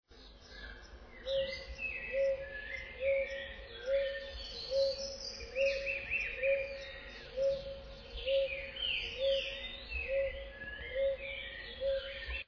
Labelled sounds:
Blue Ground Dove (Claravis pretiosa)
- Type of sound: song
- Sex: male
- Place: Garruchos, Santo Tomé Department, Corrientes, Argentina
- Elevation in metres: 80
- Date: 1984-10-14 09:30
- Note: Songs (or calls) of one dove found in a native forest patch ("capón") not far from the Río Uruguay